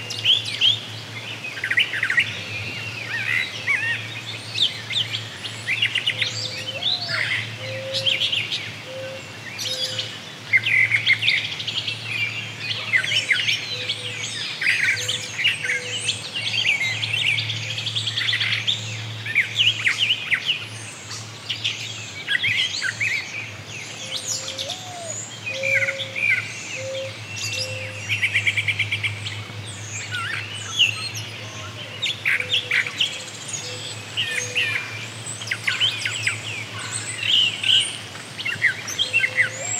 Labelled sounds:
Brown Thrasher (Toxostoma rufum)
- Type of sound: song